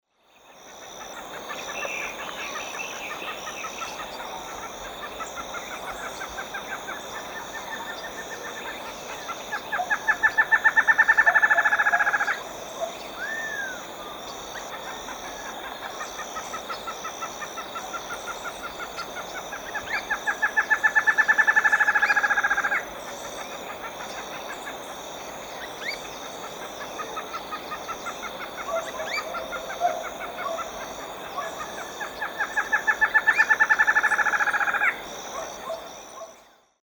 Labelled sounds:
Lined Antshrike (Thamnophilus tenuepunctatus)
- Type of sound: call, song
- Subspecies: berlepschi
- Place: Zamora-Chinchipe: S of Palanda, Ecuador
- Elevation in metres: 1200